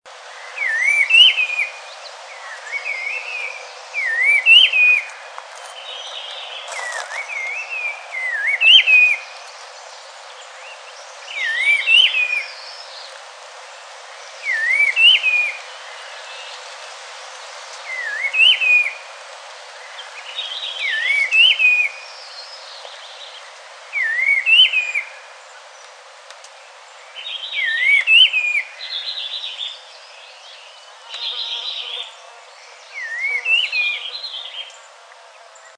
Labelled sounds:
Streak-throated Barwing (Actinodura waldeni)
- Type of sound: song
- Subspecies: poliotis
- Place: Mindat, Chin State, Myanmar
- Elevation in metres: 2500
- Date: 2018-04-04 07:00